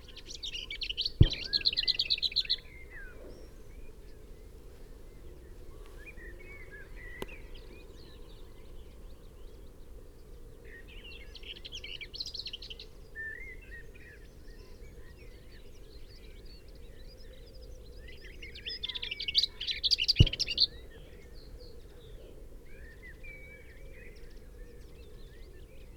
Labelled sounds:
Lesser Whitethroat (Curruca curruca)
- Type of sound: song